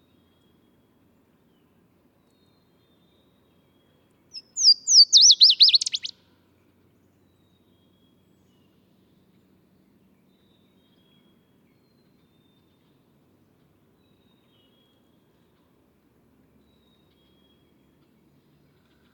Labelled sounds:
Louisiana Waterthrush (Parkesia motacilla)
- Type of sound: song